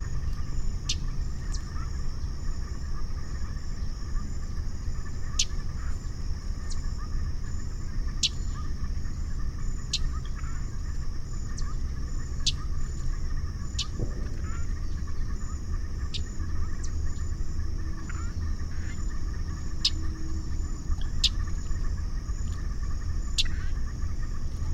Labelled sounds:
Common Yellowthroat (Geothlypis trichas)
- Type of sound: call
- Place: Minatitlan, refineria de SAnta Alejandrina, Veracruz, Mexico
- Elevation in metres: 40
- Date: 2015-12-01 17:30